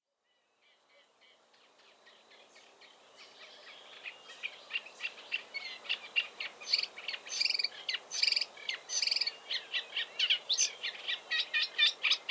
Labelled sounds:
Eurasian Reed Warbler (Acrocephalus scirpaceus)
- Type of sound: song
- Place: Borgo, Haute-Corse, Corse, France
- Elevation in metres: 0
- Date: 2019-05-17 07:30